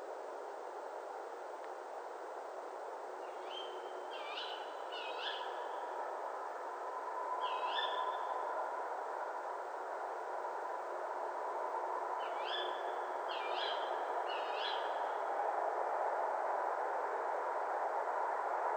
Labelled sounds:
Tawny Owl (Strix aluco)
- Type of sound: call